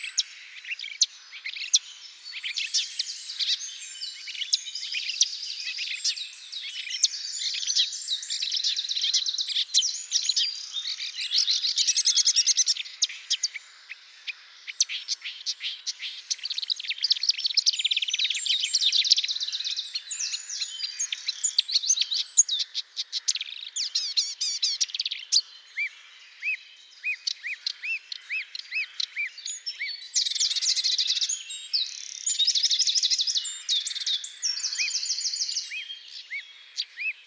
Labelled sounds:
Marsh Warbler (Acrocephalus palustris)